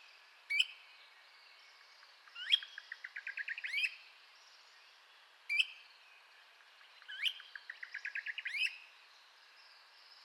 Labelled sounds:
Nutting's Flycatcher (Myiarchus nuttingi)
- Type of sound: dawn song